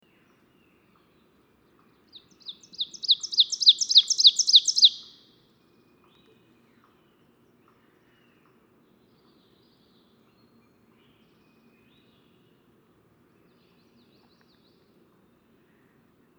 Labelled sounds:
Ovenbird (Seiurus aurocapilla)
- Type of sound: song
- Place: Lancy Brook Wetlands Brookline / Mason, Hillsborough County, New Hampshire, United States
- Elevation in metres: 110
- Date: 2020-05-11 10:00